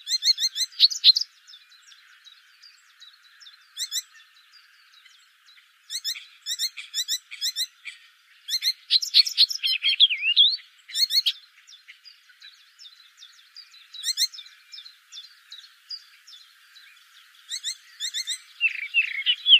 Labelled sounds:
Icterine Warbler (Hippolais icterina)
- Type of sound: song